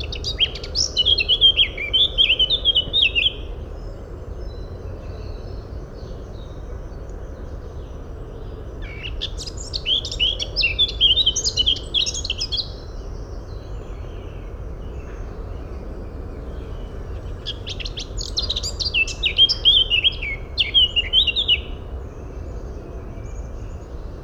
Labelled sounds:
Eurasian Blackcap (Sylvia atricapilla)
- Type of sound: song